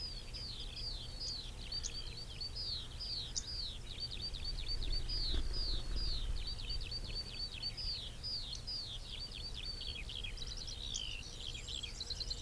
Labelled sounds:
Corn Bunting (Emberiza calandra)
- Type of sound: call, song
- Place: Ryedale District (near West Lutton), North Yorkshire, England, United Kingdom
- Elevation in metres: 120
- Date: 2018-07-13 05:23